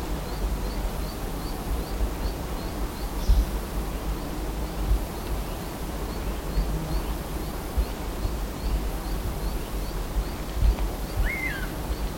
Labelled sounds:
Sichuan Jay (Perisoreus internigrans)
- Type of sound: call